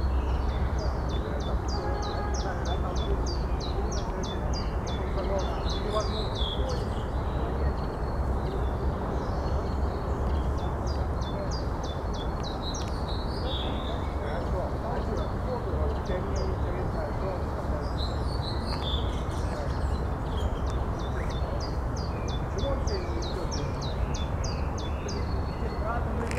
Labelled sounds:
Common Chiffchaff (Phylloscopus collybita)
- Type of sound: song